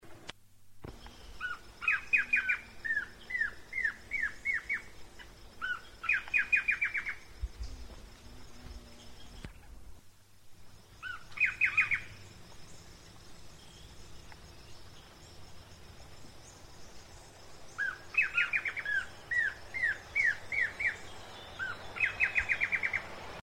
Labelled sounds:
Blackish Antbird (Cercomacroides nigrescens)
- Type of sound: song
- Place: near Affluente below Abra Patricia, Peru
- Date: 2006-06-06 09:00
- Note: I guess this is probably one of the upland sspp